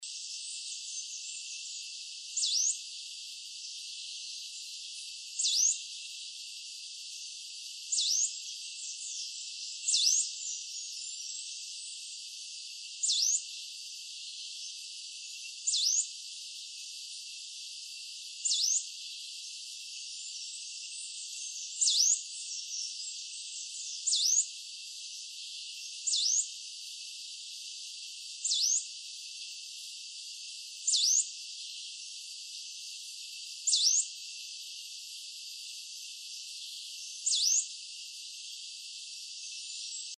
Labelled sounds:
Swallow-tailed Hummingbird (Eupetomena macroura)
- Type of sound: call
- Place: Fazenda Boa Sorte, Murici, Alagoas., Brazil
- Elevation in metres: 100
- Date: 2008-11-09 5:00